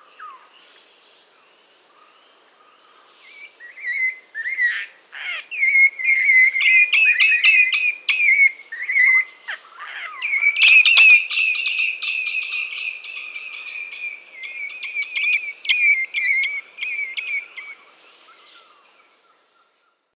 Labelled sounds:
Blue-bellied Parrot (Triclaria malachitacea)